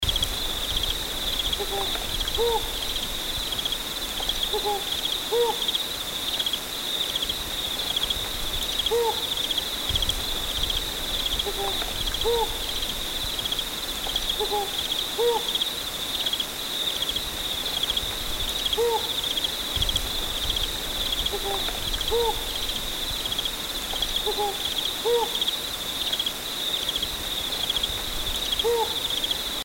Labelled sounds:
Flammulated Owl (Psiloscops flammeolus)
- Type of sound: call
- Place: FR201A, Slate Creek Divide, Maricopa County, Arizona, United States
- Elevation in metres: 1800
- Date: 2014-06-05 03:26